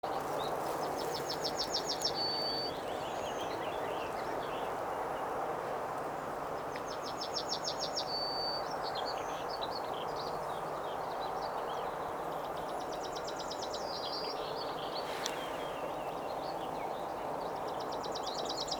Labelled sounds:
Yellowhammer (Emberiza citrinella)
- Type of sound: song
- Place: Embulatovo, Buinsky District, Republic of Tatarstan, Russian Federation
- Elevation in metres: 90
- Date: 2023-05-26 08:00